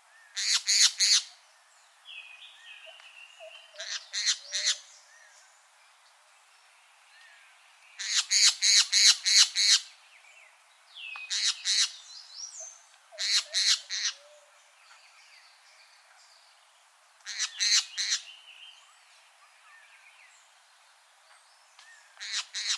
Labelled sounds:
Plain Parakeet (Brotogeris tirica)
- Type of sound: call